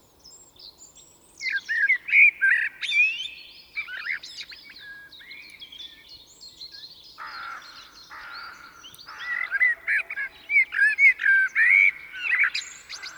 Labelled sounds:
Common Blackbird (Turdus merula)
- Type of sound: song